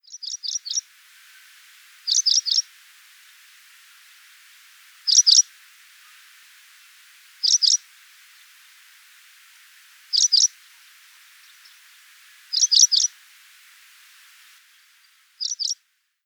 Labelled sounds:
African Pipit (Anthus cinnamomeus)
- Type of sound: call
- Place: JB Marks Local Municipality, Southern DC, North West, South Africa
- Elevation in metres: 1400
- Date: 2019-09-17 09:00
- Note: Calling from telephone wire